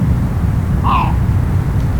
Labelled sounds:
Eurasian Bittern (Botaurus stellaris)
- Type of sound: flight call
- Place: Amersfoort, Amersfoort, Utrecht, Netherlands
- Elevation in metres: 10
- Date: 2018-10-18 19:55